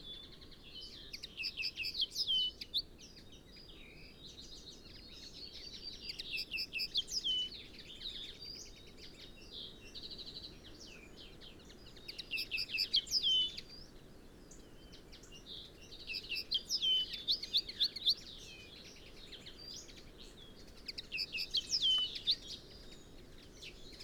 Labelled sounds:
Common Linnet (Linaria cannabina)
- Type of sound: song